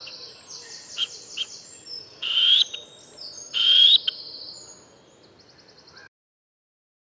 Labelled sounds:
Black-necked Grebe (Podiceps nigricollis)
- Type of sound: call
- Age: adult
- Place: Northumberland, England, United Kingdom
- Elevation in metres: 190
- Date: 1994-05-08 07:00
- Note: advertising call